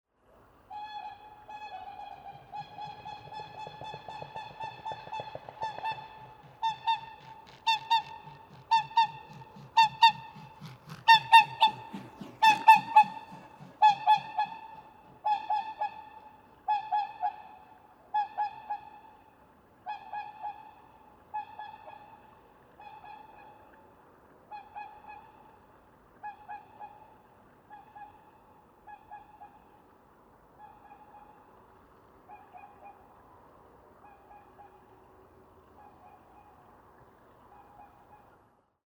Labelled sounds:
Whooper Swan (Cygnus cygnus)
- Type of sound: flight call
- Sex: male
- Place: Gmina Zatory (near Burlaki), pułtuski, mazowieckie, Poland
- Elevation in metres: 70
- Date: 2020-03-07 23:59